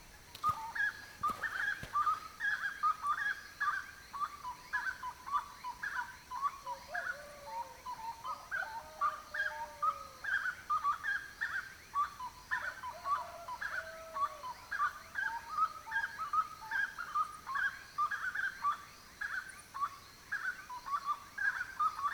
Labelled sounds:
Grey-cowled Wood Rail (Aramides cajaneus)
- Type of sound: duet, song
- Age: adult
- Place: Porto Franco, Maranhão Ecopousada Brasil, Brazil
- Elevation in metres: 280
- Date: 2022-12-02 5:01
- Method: in the hand